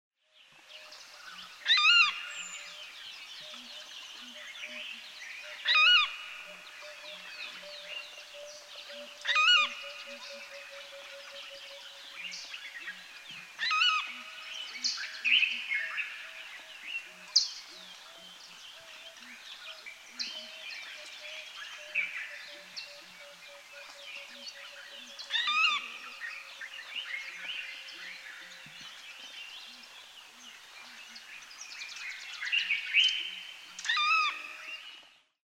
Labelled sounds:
Golden-tailed Woodpecker (Campethera abingoni)
- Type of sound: call
- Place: Mutinondo Wilderness area, Northern Province, Zambia
- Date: 2016-09-13 06:00